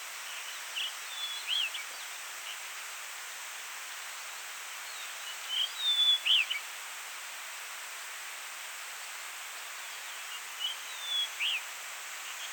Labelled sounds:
Blue Rock Thrush (Monticola solitarius)
- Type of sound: song